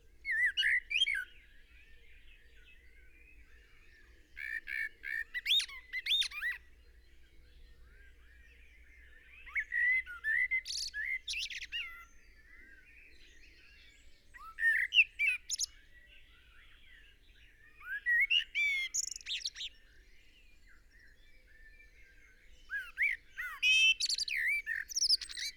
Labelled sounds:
Common Blackbird (Turdus merula)
- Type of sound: song